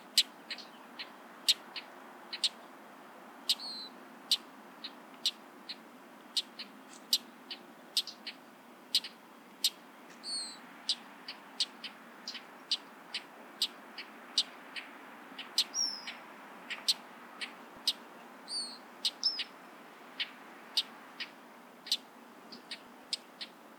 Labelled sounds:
Brewer's Blackbird (Euphagus cyanocephalus)
- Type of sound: call